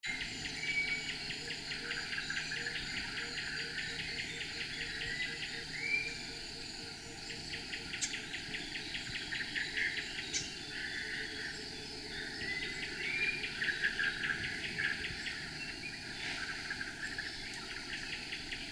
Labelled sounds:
Tanzanian Illadopsis (Illadopsis distans)
- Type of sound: song
- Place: Unguja Ukuu (western part of Jozani NP_rarely visited_includes birds from just outside the forest), Tanzania
- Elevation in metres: 40
- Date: 2021-02-01 06:55